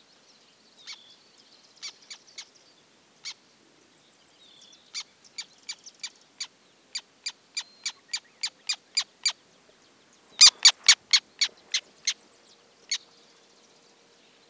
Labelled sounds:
Black Tern (Chlidonias niger)
- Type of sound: alarm call